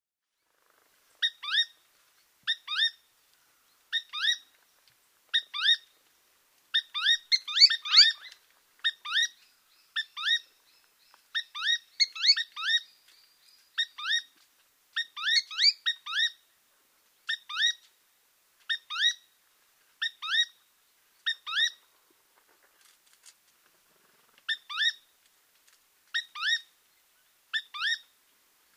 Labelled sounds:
Rufous Spinetail (Synallaxis unirufa)
- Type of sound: song
- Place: Chamicero del Perijá Proaves Reserve, Cesar, Colombia
- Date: 2021-11-10 14:00